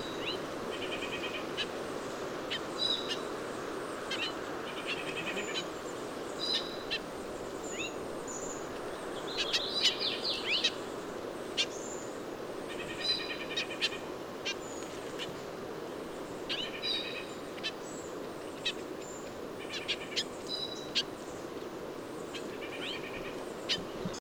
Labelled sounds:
Black-headed Siskin (Spinus notatus)
- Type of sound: call